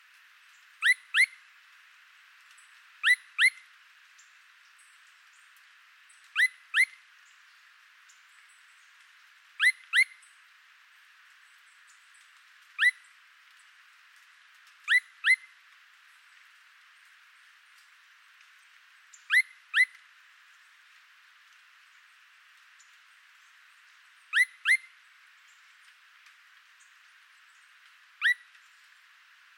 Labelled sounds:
Blackish Tapaculo (Scytalopus latrans)
- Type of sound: call
- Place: Rio Blanco Reserve. Manizales. Caldas, Colombia
- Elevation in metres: 1900
- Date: 2016-12-30 12:30